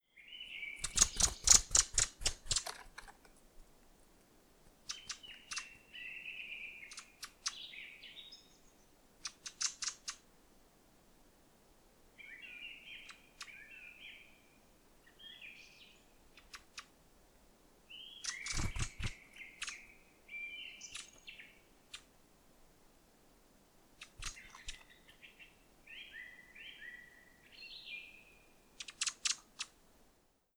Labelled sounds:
Redwing (Turdus iliacus)
- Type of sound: alarm call
- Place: Björnlandet NP, Västerbottens län, Sweden
- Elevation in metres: 340
- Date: 2019-07-04 03:00